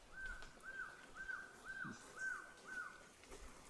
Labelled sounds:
Black-throated Trogon (Trogon rufus)
- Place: Tapiraí, São Paulo, Brazil
- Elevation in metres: 650
- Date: 2021-01-03 07:30